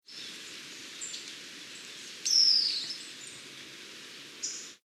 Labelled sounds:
Ochraceous Wren (Troglodytes ochraceus)
- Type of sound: call
- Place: Providencia road, Cerro de la Muerte, San José, Costa Rica
- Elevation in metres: 2700
- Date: 2010-03-18 17:10